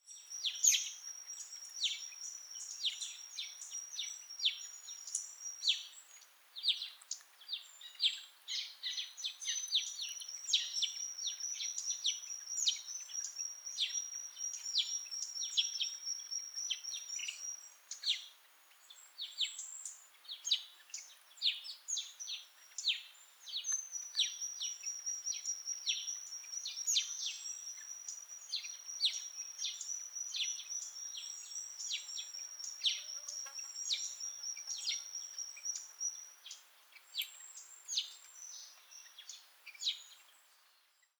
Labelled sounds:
Mountain Bulbul (Ixos mcclellandii)
- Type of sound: call
- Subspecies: similis
- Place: Phou Sam Soum, Xiangkhouang, Laos
- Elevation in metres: 2400
- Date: 2021-01-19 12:30
- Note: One bird seen perched in a tree in small forest clearing, probably a few other birds around